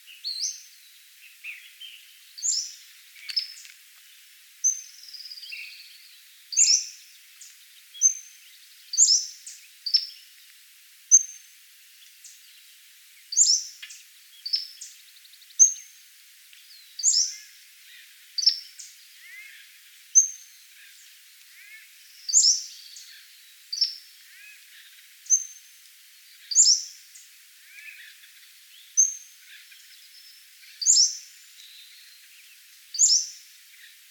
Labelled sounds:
Pacific-slope Flycatcher (Empidonax difficilis)
- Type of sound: song